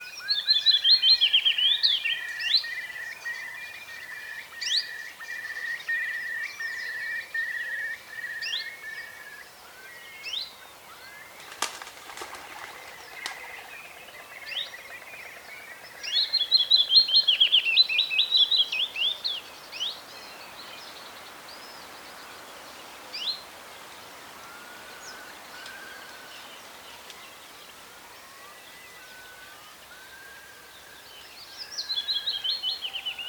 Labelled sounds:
Willow Warbler (Phylloscopus trochilus)
- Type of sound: drumming, song
- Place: Graignes-Mesnil-Angot, Manche, Normandie, France
- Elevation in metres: 0
- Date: 2018-04-28 06:57